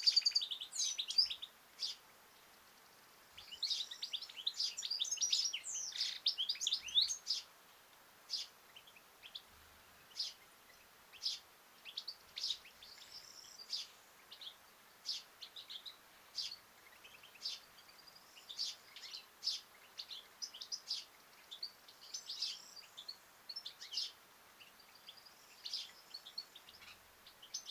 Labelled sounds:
European Goldfinch (Carduelis carduelis)